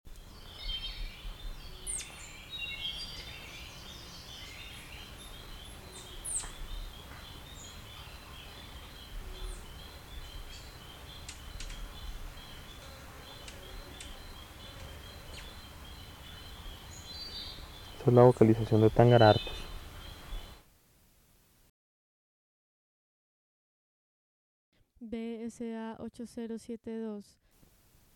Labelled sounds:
Golden Tanager (Tangara arthus)